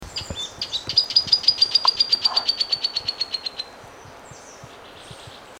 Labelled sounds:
Crescent-chested Puffbird (Malacoptila striata)
- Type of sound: song
- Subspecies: striata
- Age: adult
- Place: Parque Natural Municipal do Trabiju, Brazil
- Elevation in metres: 750
- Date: 2020-05-28 10:00